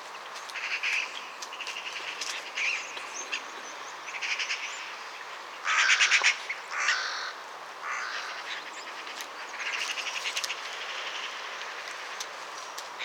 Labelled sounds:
Eurasian Magpie (Pica pica)